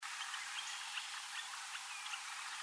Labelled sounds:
Northern Flicker (Colaptes auratus)
- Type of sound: call
- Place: Bald Mountain Park, South RA, Oakland County, MI, United States
- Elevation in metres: 280
- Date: 2016-04-17 07:30